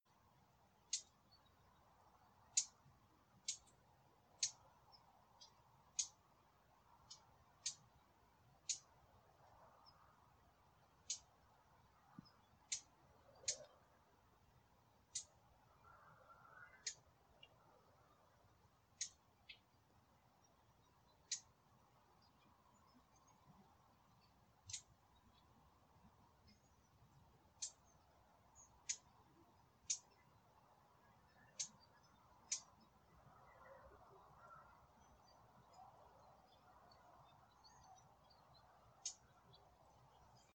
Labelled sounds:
Lesser Whitethroat (Curruca curruca)
- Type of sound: call
- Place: Kupina, Općina Oprisavci, Brodsko-posavska županija, Croatia
- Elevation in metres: 80
- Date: 2021-09-05 08:30
- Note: Cca. three birds foraging in Crataegus sp and Prunus spinosa bushes; NR; same birds as XC672347